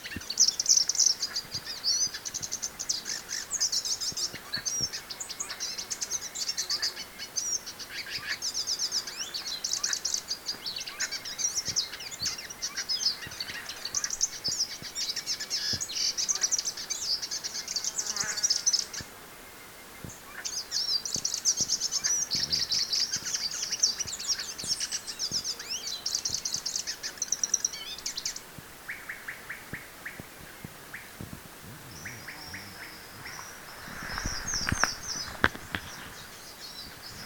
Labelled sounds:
Yellow-bellied Siskin (Spinus xanthogastrus)
- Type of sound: song